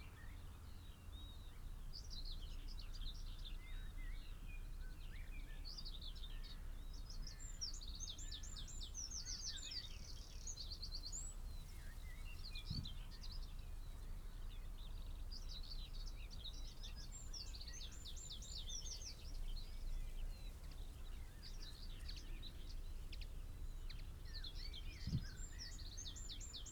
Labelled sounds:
Common Whitethroat (Curruca communis)
- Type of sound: song